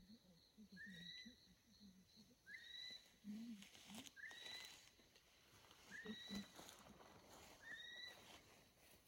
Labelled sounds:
North Island Brown Kiwi (Apteryx mantelli)
- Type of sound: call
- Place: Te Tii, Far North District, Northland, New Zealand
- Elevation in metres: 50
- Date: 2020-01-17 21:30